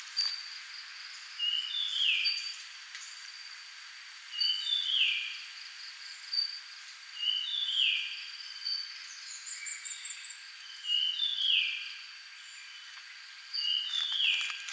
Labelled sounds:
Puff-throated Babbler (Pellorneum ruficeps)